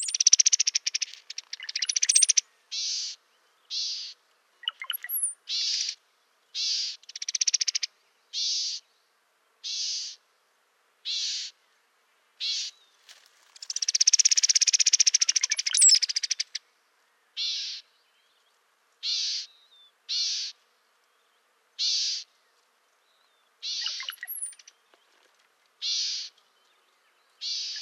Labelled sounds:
Black-tailed Gnatcatcher (Polioptila melanura)
- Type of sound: scold